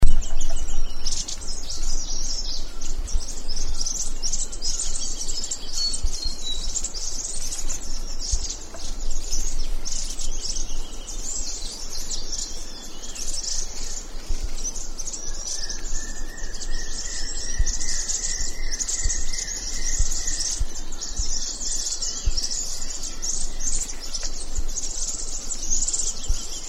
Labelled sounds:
Black-throated Parrotbill (Suthora nipalensis)
- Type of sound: call
- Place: Mandala Pass, Arunachal Pradesh, India
- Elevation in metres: 2000
- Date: 2011-04-15 07:45
- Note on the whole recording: unfortunately a lot of talking on this cut